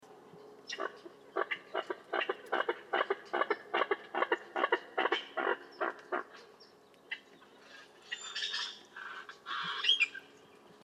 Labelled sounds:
American Coot (Fulica americana)
- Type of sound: call
- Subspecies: americana
- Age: adult
- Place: San Bernardino National Wildlife Refuge, Cochise County, Arizona, United States
- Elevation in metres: 1100
- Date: 2020-10-13 13:26
- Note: rhythmic call series by a wintering bird